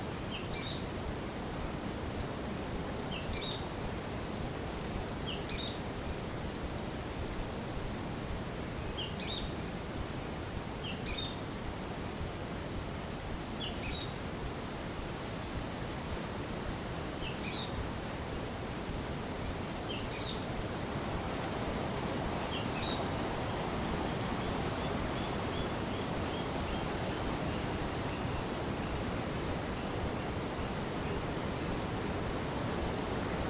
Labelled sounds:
Sooty-fronted Spinetail (Synallaxis frontalis)
- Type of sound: song